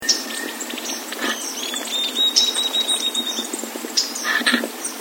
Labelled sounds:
Barred Becard (Pachyramphus versicolor)
- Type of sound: song
- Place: Old rd Cochabamba - V. Tunari, Camp 2; Carrasco NP, Cochabamba, Bolivia
- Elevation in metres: 2000
- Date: 1996-06-07 9:23
- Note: Mixed flock